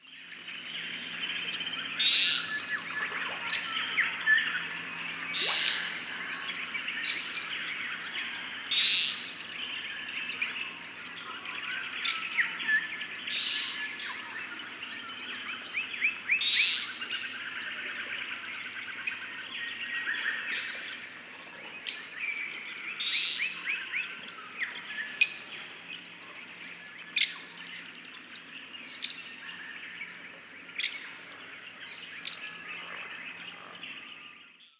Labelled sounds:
Little Lorikeet (Parvipsitta pusilla)
- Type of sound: flight call
- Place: Gilgai Wetland, Pilliga, New South Wales, Australia
- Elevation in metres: 220
- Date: 2020-06-28 08:00